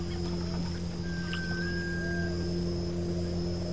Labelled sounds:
Sunbittern (Eurypyga helias)
- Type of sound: song
- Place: Luiz Alves - São Miguel do Araguaia, Goiás, Brazil
- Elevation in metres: 220
- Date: 2024-05-04 17:53